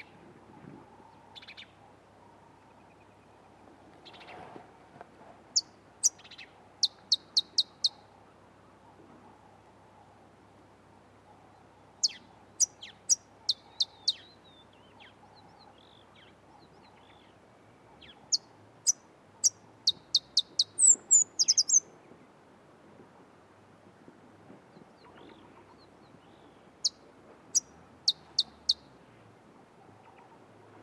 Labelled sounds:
Marico Sunbird (Cinnyris mariquensis)
- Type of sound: song